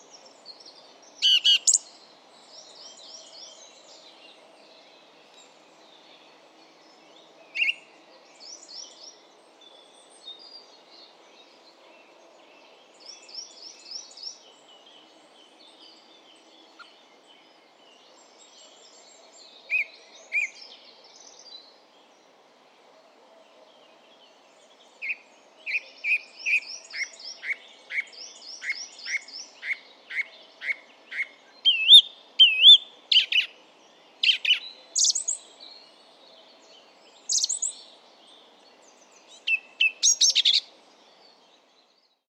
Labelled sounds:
Song Thrush (Turdus philomelos)
- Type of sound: song